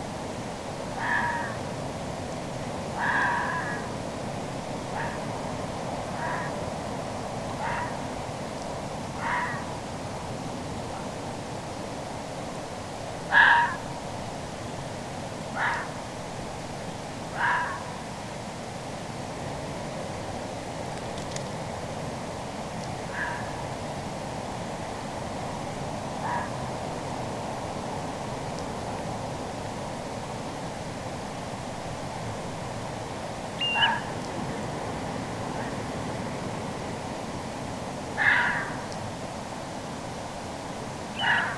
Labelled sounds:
Common Ringed Plover (Charadrius hiaticula)
- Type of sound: nocturnal flight call